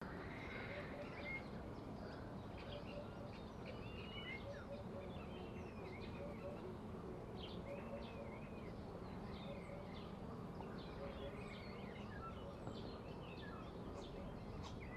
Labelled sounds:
Eurasian Hoopoe (Upupa epops)
- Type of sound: song
- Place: Mykolaivs'kyi district, Lviv Oblast, Ukraine
- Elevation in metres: 260
- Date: 2023-05-31 13:30